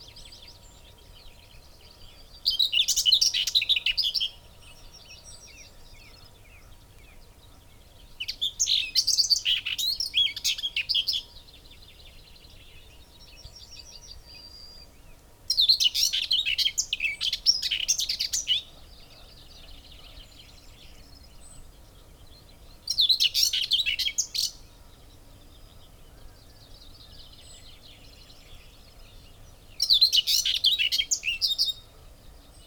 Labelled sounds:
Common Whitethroat (Curruca communis)
- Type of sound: song